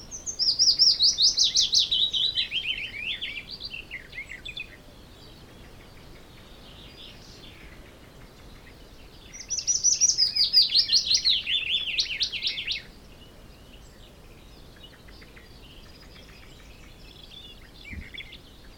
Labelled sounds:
Willow Warbler (Phylloscopus trochilus)
- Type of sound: song